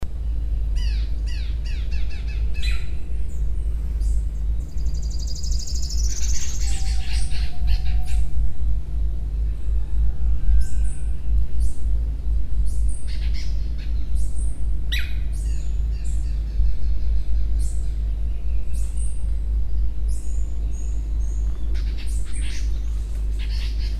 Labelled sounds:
Grey-hooded Flycatcher (Mionectes rufiventris)
- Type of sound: display
- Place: Sítio do Cervo, Miracatú-SP, Brazil
- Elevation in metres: 50
- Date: 2008-11-20 07:00
- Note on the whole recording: Group of males in mid-storey next to trail